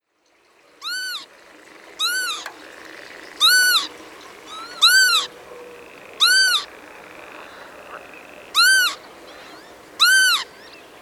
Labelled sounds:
Northern Lapwing (Vanellus vanellus)
- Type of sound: call
- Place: Italy Vo' Pindemonte, Isola della Scala, Verona, Veneto, Italy
- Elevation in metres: 30
- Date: 2012-05-09 09:30